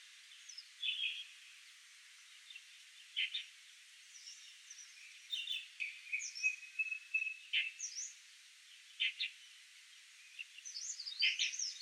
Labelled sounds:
Yellow-browed Warbler (Phylloscopus inornatus)